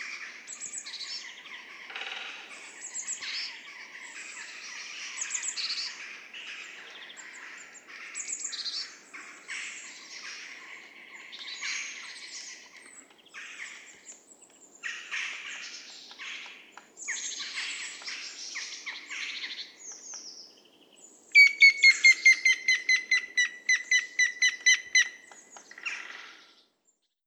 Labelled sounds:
Grey-headed Woodpecker (Picus canus)
- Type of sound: song